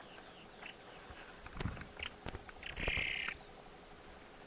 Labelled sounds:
Greater Sand Plover (Charadrius leschenaultii)
- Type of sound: call, nocturnal flight call
- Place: Sevrei, Ömnögovi, Mongolia
- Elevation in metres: 1300
- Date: 2017-05-24 09:00